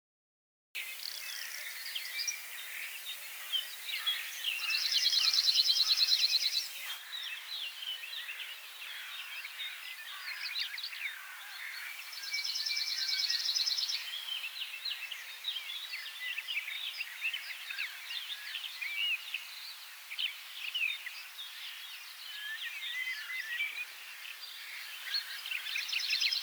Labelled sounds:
Cirl Bunting (Emberiza cirlus)
- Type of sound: song
- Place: Vogelsangpass b. Altvogelsburg /Bötzingen, Kaiserstuhl, Breisgau-Hochschwarzwald, Baden-Württemberg, Germany
- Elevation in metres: 380
- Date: 2020-05-24 07:31